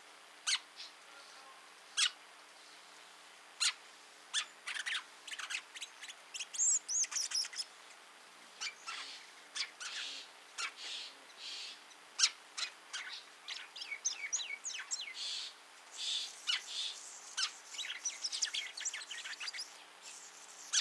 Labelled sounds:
Canyon Towhee (Melozone fusca)